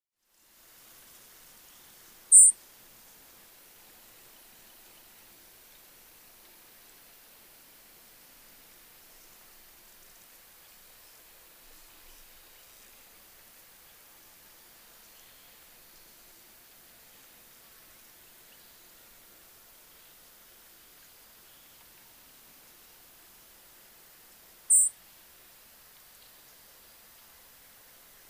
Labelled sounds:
Lincoln's Sparrow (Melospiza lincolnii)
- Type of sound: call
- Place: Yuma East Wetlands, Yuma, Arizona, United States
- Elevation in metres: 40
- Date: 2017-12-30 10:54
- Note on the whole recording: perched up